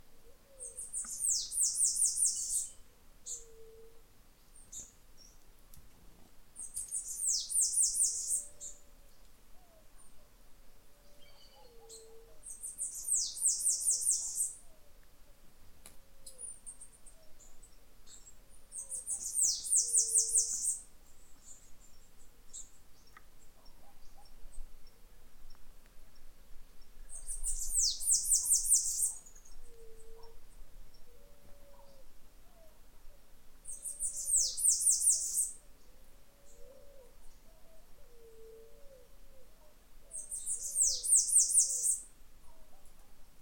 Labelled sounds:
Bananaquit (Coereba flaveola)
- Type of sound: song
- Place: Botucatu, São Paulo, Brazil
- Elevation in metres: 850
- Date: 2018-07-25 17:00